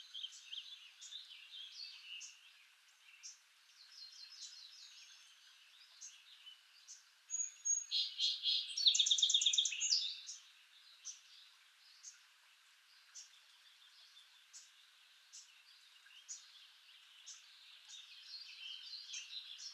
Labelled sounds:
Song Sparrow (Melospiza melodia)
- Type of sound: song